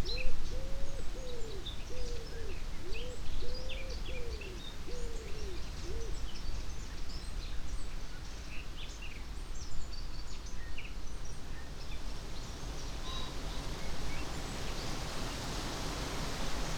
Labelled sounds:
Eurasian Blackcap (Sylvia atricapilla)